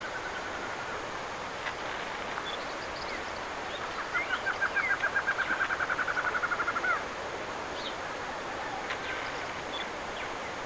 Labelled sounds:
Barred Antshrike (Thamnophilus doliatus)
- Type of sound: song
- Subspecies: nigrescens
- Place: Bachaquero, Venezuela
- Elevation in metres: 0
- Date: 2011-03-14 09:00